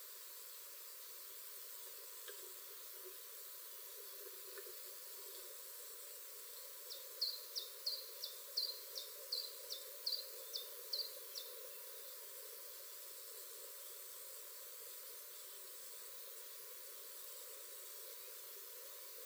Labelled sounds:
Common Chiffchaff (Phylloscopus collybita)